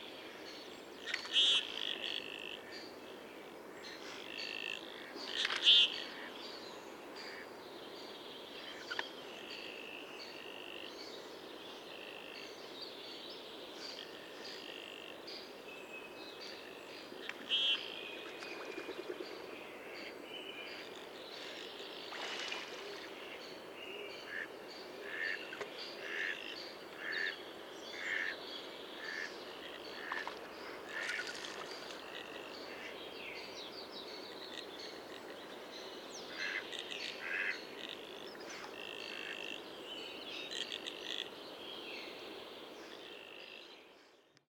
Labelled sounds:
Common Goldeneye (Bucephala clangula)